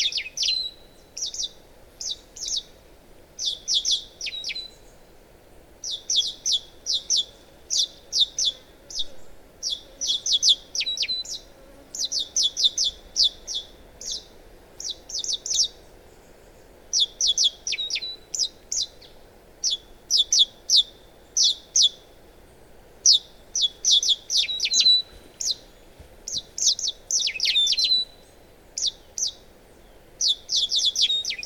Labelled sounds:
Apo Myna (Goodfellowia miranda)
- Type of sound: call